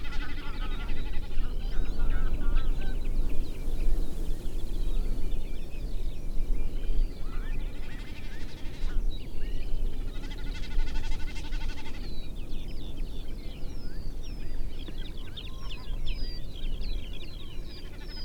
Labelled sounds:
Common Snipe (Gallinago gallinago)
- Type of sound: song